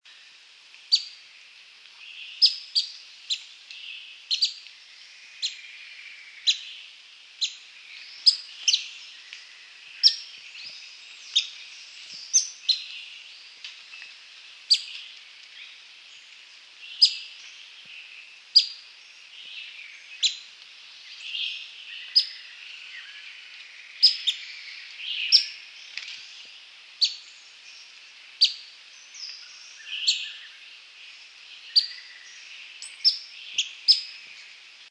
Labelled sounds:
Opal-rumped Tanager (Tangara velia)
- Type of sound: call
- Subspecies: cyanomelas
- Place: Estação Ecológica de Murici, Alagoas, Brazil
- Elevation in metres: 550
- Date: 2004-08-16